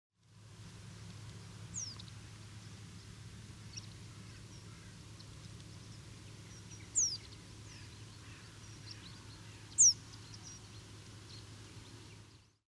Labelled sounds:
Common Reed Bunting (Emberiza schoeniclus)
- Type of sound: flight call
- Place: Ossenisse, Hulst, Zeeland, Netherlands
- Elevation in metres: 0
- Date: 2020-10-09 08:40